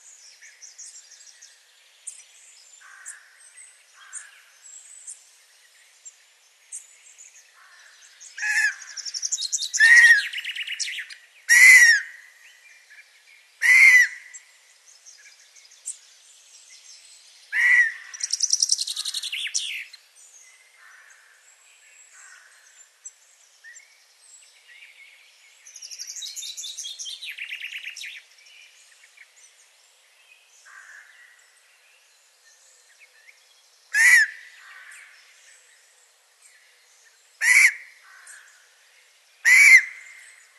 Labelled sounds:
Greater Spotted Eagle (Clanga clanga)
- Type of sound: call